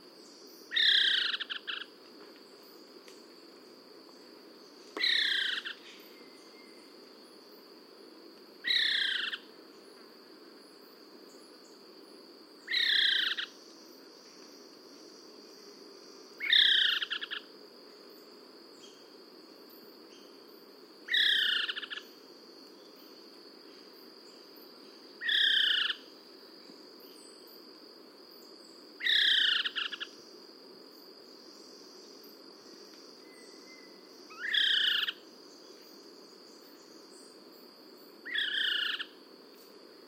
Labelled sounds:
Collared Trogon (Trogon collaris)
- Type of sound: call
- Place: Reinita Cielo Azul ProAves Reserve, Santander, Colombia
- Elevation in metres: 1400
- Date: 2016-12-24 10:00